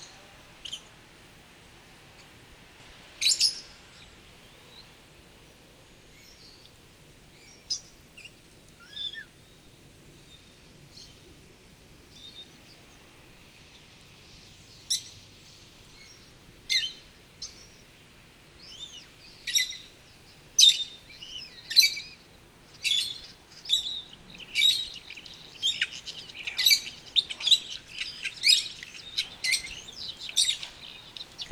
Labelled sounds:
Rosy-faced Lovebird (Agapornis roseicollis)
- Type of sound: call